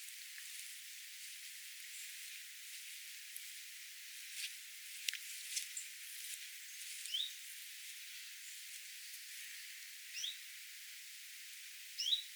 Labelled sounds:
Common Chiffchaff (Phylloscopus collybita)
- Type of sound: call